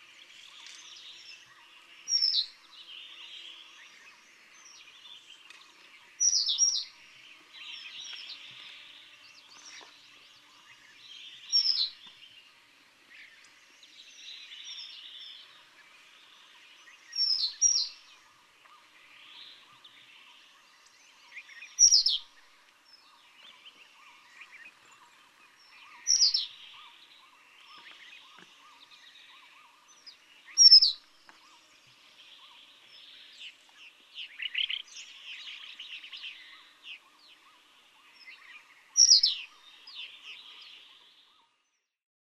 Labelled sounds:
Whiskered Yuhina (Yuhina flavicollis)
- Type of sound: call